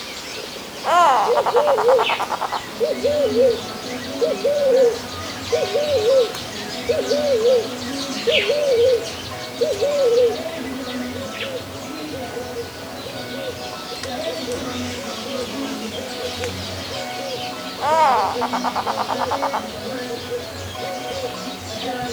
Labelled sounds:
Bare-faced Go-away-bird (Crinifer personatus)
- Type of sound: song
- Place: Central Kanyamwa (near MIrogi), Ndhiwa, Homa Bay County, Kenya
- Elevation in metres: 1400
- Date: 2023-05-30 07:00